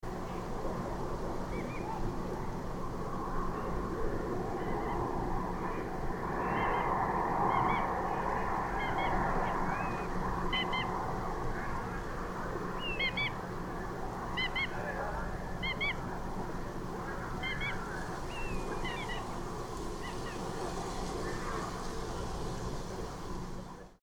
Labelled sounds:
Bar-tailed Godwit (Limosa lapponica)
- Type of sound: nocturnal flight call
- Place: Pihlajamäki, Helsinki, Uusimaa, Finland
- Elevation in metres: 40
- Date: 2022-09-04 03:10